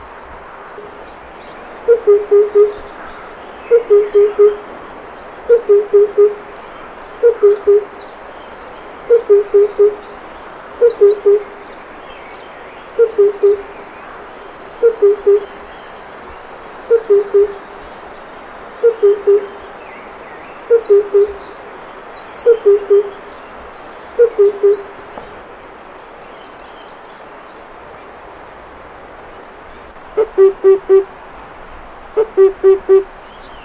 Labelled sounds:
Himalayan Cuckoo (Cuculus saturatus)
- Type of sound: call, song
- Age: adult
- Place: Tang Jia He Nature Reserve, Sichuan, China
- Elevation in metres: 2500
- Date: 2016-05-20 10:30